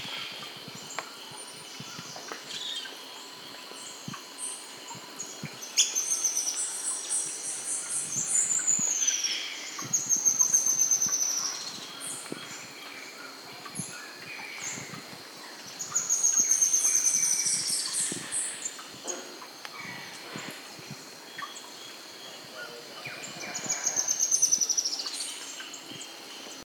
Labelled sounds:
Ash-browed Spinetail (Cranioleuca curtata)
- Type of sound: song